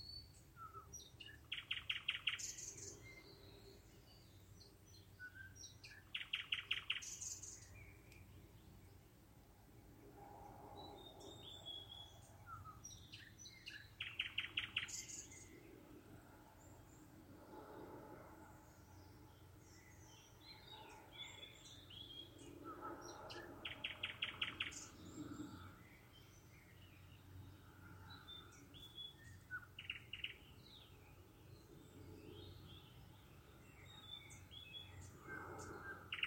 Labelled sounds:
Thrush Nightingale (Luscinia luscinia)
- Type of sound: song